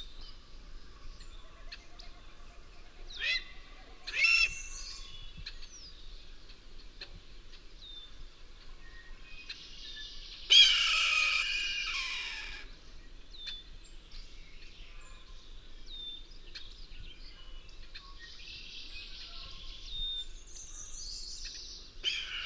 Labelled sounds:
Red-tailed Hawk (Buteo jamaicensis)